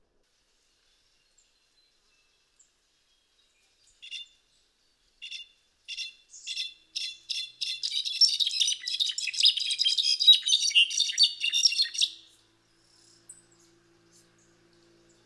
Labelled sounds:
Brown-backed Solitaire (Myadestes occidentalis)
- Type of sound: song
- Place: San Mateo Río Hondo, San Mateo Río Hondo, Oaxaca, Mexico
- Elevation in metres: 2500
- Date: 2021-02-11 08:30